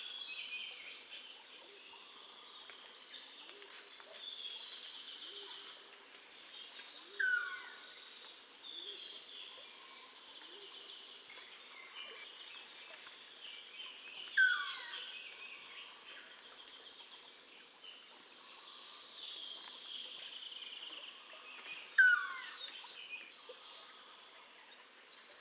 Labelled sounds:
Red-breasted Coua (Coua serriana)
- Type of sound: song